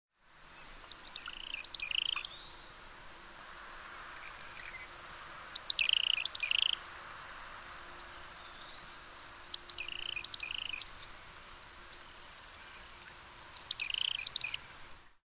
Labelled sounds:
Red-capped Robin (Petroica goodenovii)
- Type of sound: song
- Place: Cooltong Conservation Park, Berri, South Australia, Australia
- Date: 2023-10-22 07:00